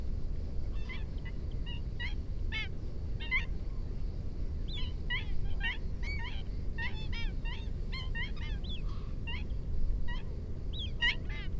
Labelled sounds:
Black-winged Stilt (Himantopus himantopus)
- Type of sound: call
- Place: Mas d'Agon, Camargue, France
- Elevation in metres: 0
- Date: 2023-07-18 08:30